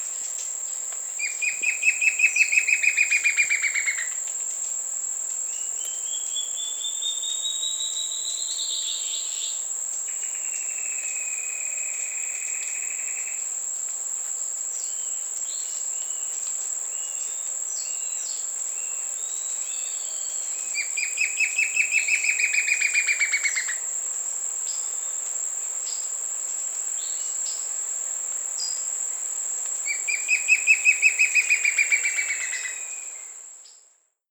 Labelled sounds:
Black-tailed Antbird (Myrmoborus melanurus)
- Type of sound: song
- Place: Reserva Natural Palmarí, Rio Javarí, AM, Brazil
- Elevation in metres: 80
- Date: 2018-09-22 10:00